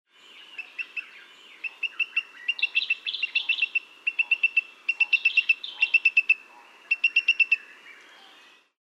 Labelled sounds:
Moustached Tinkerbird (Pogoniulus leucomystax)
- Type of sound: song
- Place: Chowo forest, Nyika NP, Zambia
- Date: 2017-12-09 06:00